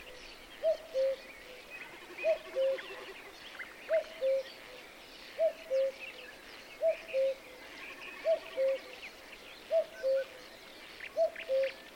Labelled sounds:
Common Cuckoo (Cuculus canorus)
- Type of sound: song
- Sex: male
- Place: Gmina Radzanów (near Gradzanowo Włościańskie), Mława County, Masovian Voivodeship, Poland
- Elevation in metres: 110
- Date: 2013-06-23 03:30